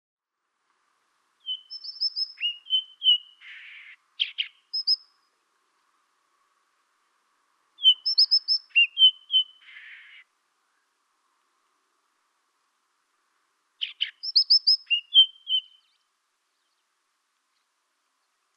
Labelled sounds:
Chestnut-vented Warbler (Curruca subcoerulea)
- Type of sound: song
- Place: Visrivier Oumuur, Northern Cape, South Africa
- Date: 2017-09-21 13:00